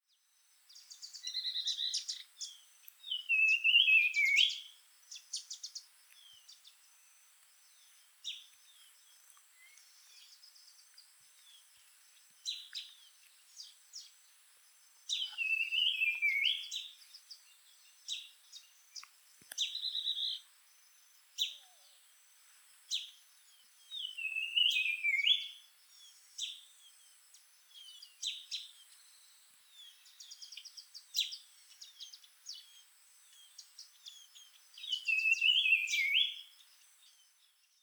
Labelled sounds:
Brown-cheeked Fulvetta (Alcippe poioicephala)
- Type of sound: call, song
- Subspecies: alearis
- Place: Nam Ngan forest west, Luang Namtha, Laos
- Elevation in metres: 750
- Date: 2022-09-04 07:30
- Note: Also Rufescent Prinia calling nearby (XC747113)